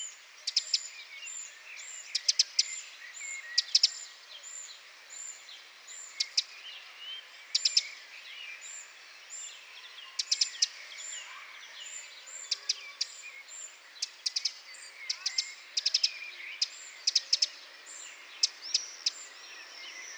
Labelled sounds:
Eurasian Wren (Troglodytes troglodytes)
- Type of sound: call
- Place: Arrondissement de Rouen (near Rives-en-Seine), Seine-Maritime, Normandie, France
- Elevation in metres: 10
- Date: 2022-05-20 21:28